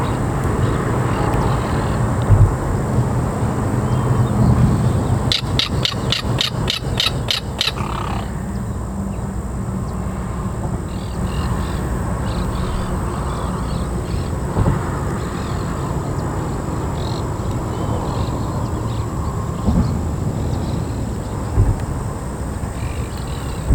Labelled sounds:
Crested Caracara (Caracara plancus)